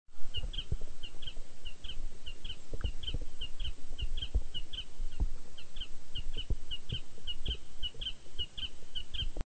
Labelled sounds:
Magellanic Tapaculo (Scytalopus magellanicus)
- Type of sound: song
- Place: Reserva Nacional Altos de Lircay, VII Region., Chile
- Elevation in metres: 1400
- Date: 2003-01-15 00:02